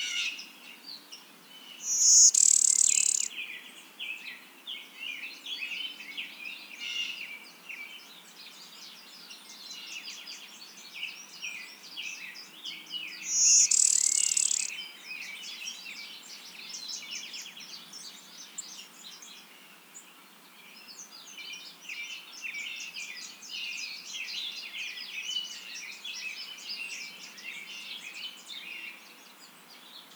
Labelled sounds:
Blue-winged Warbler (Vermivora cyanoptera)
- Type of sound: song